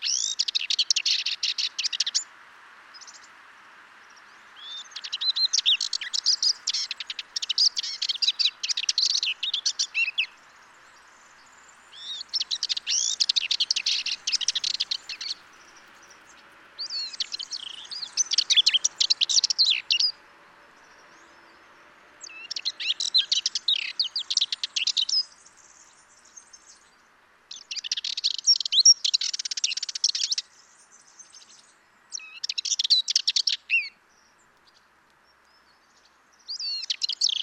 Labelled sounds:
Eastern Subalpine Warbler (Curruca cantillans)
- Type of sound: song